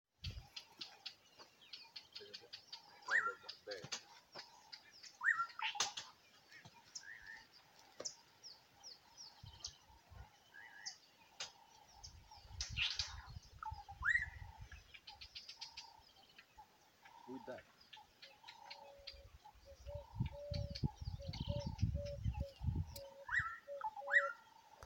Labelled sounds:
Slate-colored Boubou (Laniarius funebris)
- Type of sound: call, song
- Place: Oliver's camp, Tarangire NP, Tanzania
- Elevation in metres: 1100
- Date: 2019-02-05
- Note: individuals responding to each other while moving between acacia branches